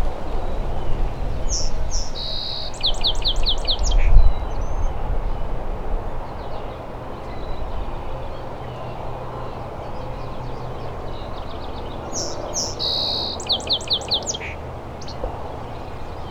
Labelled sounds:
Song Sparrow (Melospiza melodia)
- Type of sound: song